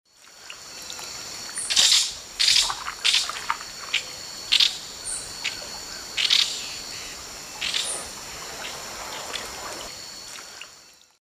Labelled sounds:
Amazon Kingfisher (Chloroceryle amazona)
- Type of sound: flight call
- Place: Orellana: 'Yuturi Lodge', s-bank Río Napo, Ecuador
- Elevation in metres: 220